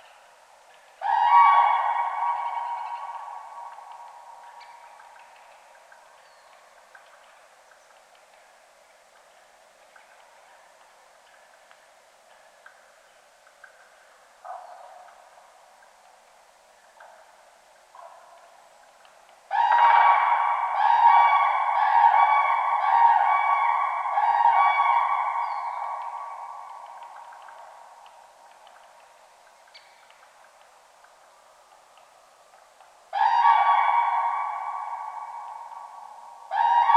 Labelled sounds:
Common Crane (Grus grus)